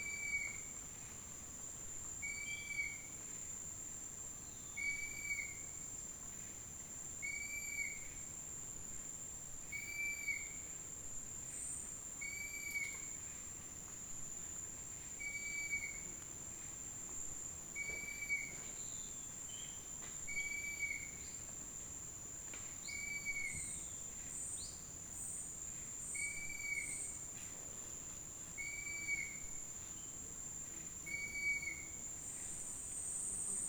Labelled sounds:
Rufous-crowned Antpitta (Pittasoma rufopileatum)
- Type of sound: song